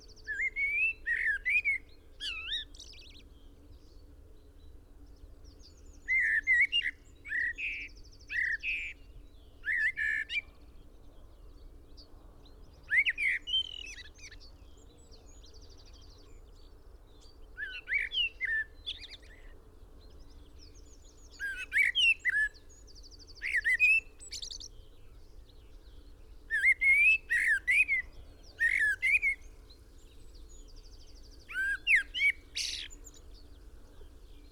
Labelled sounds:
Common Blackbird (Turdus merula)
- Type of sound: song